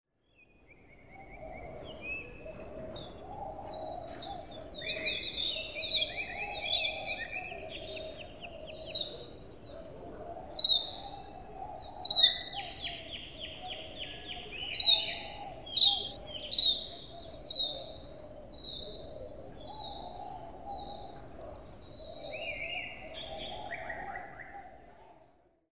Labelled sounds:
Chestnut-flanked White-eye (Zosterops erythropleurus)
- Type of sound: call
- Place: Tianlin Community, Shanghai, China
- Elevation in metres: 10
- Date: 2022-05-03 06:21